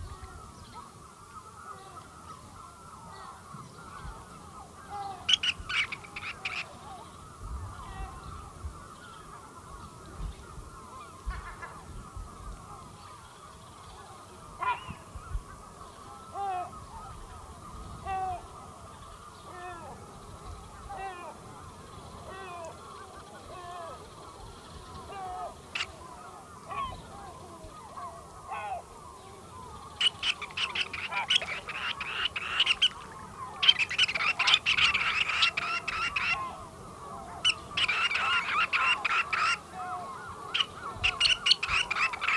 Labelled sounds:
Purple Sandpiper (Calidris maritima)
- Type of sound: call